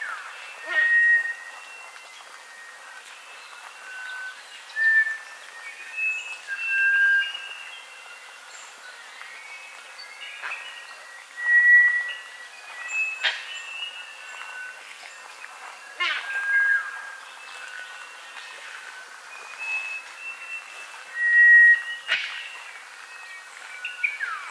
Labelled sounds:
Brown Illadopsis (Illadopsis fulvescens)
- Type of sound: song